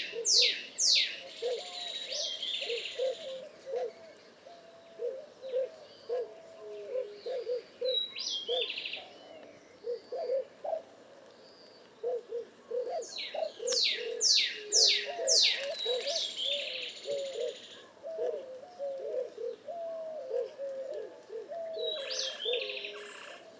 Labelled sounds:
Russet-crowned Motmot (Momotus mexicanus)